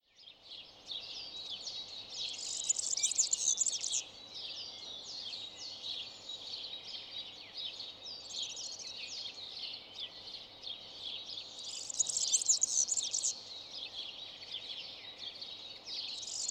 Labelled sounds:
European Serin (Serinus serinus)
- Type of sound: call, song
- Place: Selva, Trentino-South Tyrol, Italy
- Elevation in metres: 1600
- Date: 2022-06-21 06:00